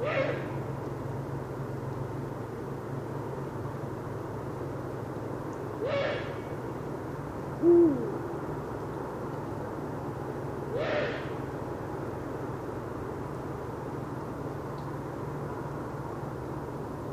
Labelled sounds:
Eurasian Eagle-Owl (Bubo bubo)